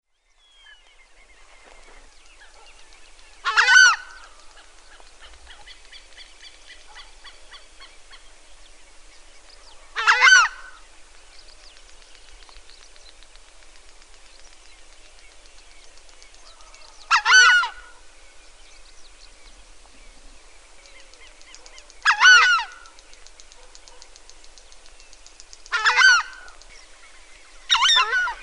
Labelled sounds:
Southern Screamer (Chauna torquata)
- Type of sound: song
- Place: Tapalque, Buenos Aires, Argentina
- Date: 2004-08-13